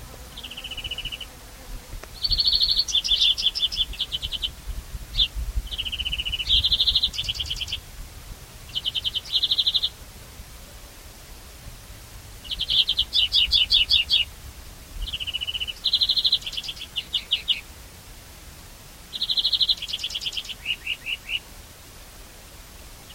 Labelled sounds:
European Greenfinch (Chloris chloris)
- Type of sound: song